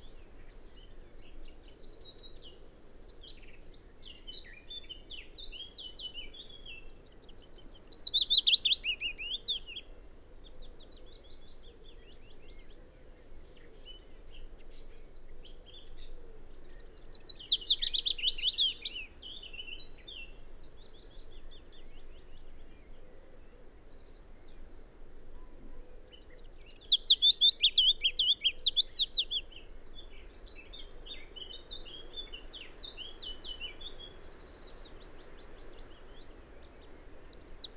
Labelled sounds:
Willow Warbler (Phylloscopus trochilus)
- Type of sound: song